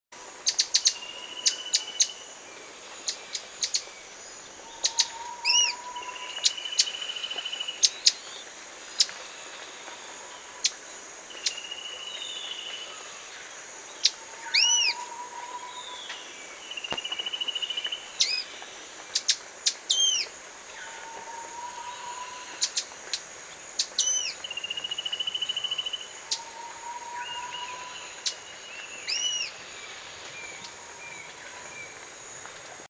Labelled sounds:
Black-throated Antbird (Myrmophylax atrothorax)
- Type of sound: call
- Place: Pousada Thaimaçu. Rio Cururu, Brazil
- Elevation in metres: 180
- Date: 2003-04-13 07:08